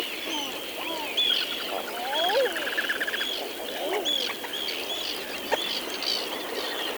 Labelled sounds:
Ruddy Turnstone (Arenaria interpres)
- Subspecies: interpres